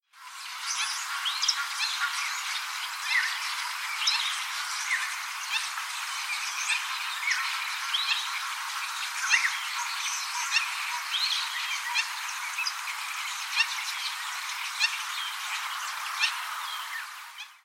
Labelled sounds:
Hamerkop (Scopus umbretta)
- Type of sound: call
- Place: Port Alfred, Eastern Cape, South Africa
- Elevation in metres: 0
- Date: 2016-07-14 09:41
- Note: Bird calling "wek, wek..." from a reedy patch near a pond this individual was regularly visiting at the time